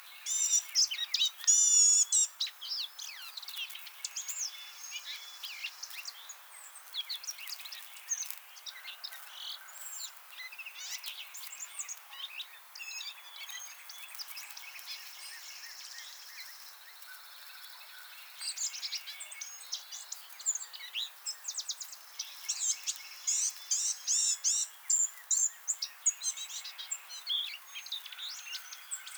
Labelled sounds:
Blue-grey Gnatcatcher (Polioptila caerulea)
- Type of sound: song
- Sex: male
- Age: adult
- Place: George Washington NF, Indian Grave Ridge, Area, Page County, Virginia, United States
- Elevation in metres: 260
- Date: 2023-04-05 13:25